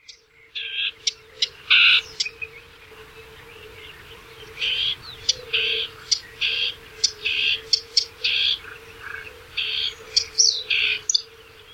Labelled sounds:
Marsh Warbler (Acrocephalus palustris)
- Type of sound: alarm call
- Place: Dobarz, BIebrza, Poland
- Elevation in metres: 120
- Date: 2011-05-26 07:00